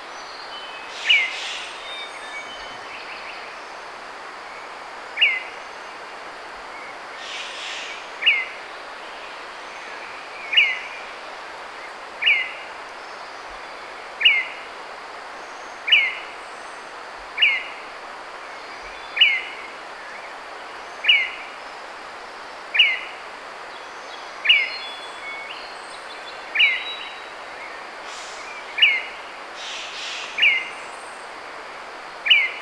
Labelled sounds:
Grey-breasted Wood Wren (Henicorhina leucophrys)